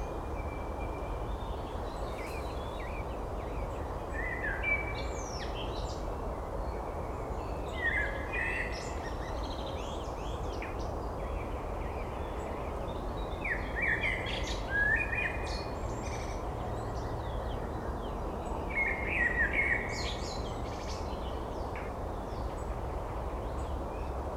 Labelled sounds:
Common Blackbird (Turdus merula)
- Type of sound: song